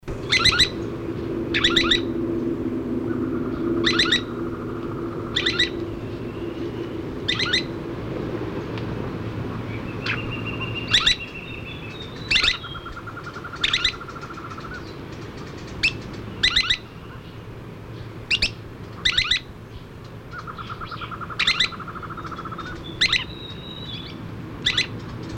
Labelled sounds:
Blackish-headed Spinetail (Synallaxis tithys)
- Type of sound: excited song
- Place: Guayas: Cerro Blanco, Ecuador
- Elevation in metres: 300
- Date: 1992-07-26 07:00